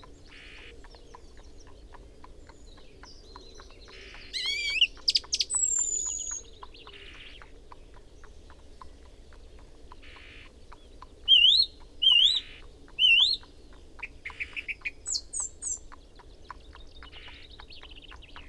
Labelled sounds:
Song Thrush (Turdus philomelos)
- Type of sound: song